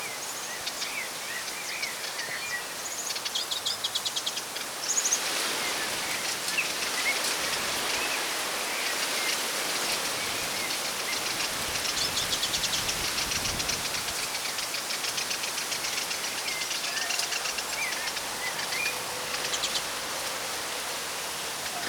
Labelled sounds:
Sardinian Warbler (Curruca melanocephala)
- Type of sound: alarm call
- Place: Santa Maria (near Tavira), Tavira, Faro, Portugal
- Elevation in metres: 10
- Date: 2019-05-10 18:31
- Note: Alarm call due to the presence of a cat. Recorder: Zoom H1n. Editing: Audacity (High-pass filter, sound normalized to -3db)